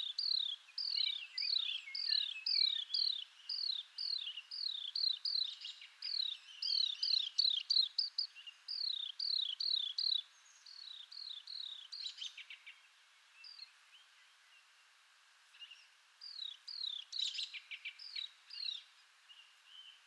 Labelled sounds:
House Wren (Troglodytes aedon)